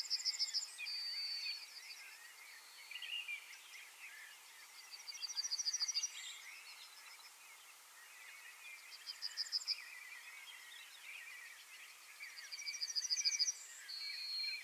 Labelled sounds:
Yellowhammer (Emberiza citrinella)
- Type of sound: song